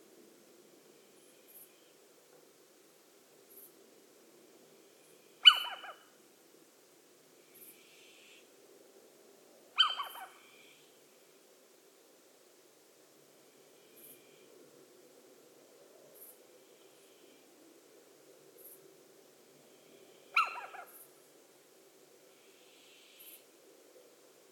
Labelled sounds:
Little Owl (Athene noctua)
- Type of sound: call